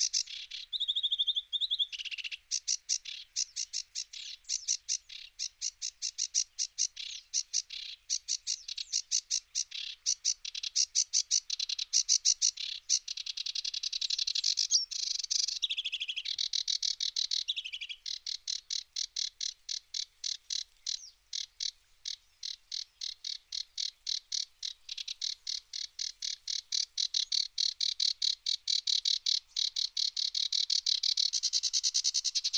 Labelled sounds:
Sedge Warbler (Acrocephalus schoenobaenus)
- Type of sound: song